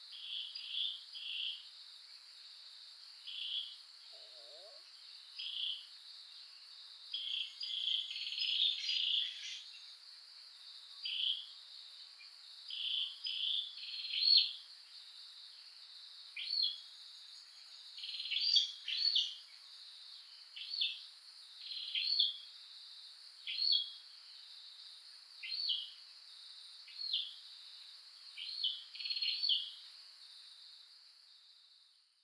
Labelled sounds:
Dark-necked Tailorbird (Orthotomus atrogularis)
- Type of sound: song
- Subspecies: nitidus
- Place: Phou Phanang (Tun Wealth), Vientiane Prefecture, Laos
- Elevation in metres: 180
- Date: 2021-09-06 08:00